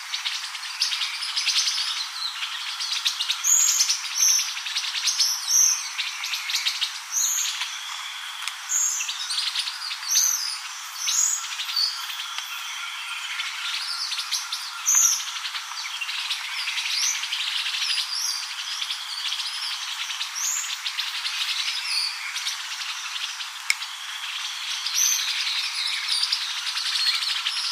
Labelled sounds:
Olive-green Tanager (Orthogonys chloricterus)
- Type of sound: call